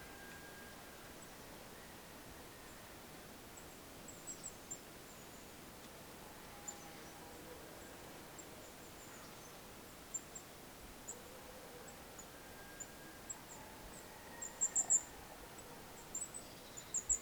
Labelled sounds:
Common Firecrest (Regulus ignicapilla)
- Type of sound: call